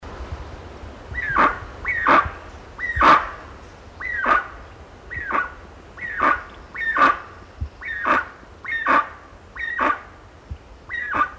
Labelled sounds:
Red-faced Guan (Penelope dabbenei)
- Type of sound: call
- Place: Chuquisaca: SSE Portillo, Bolivia
- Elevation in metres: 2600
- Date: 1995-04-10
- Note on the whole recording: Tall Podocarpus forest. Ref.: NK CXIIA 131-138, 142-150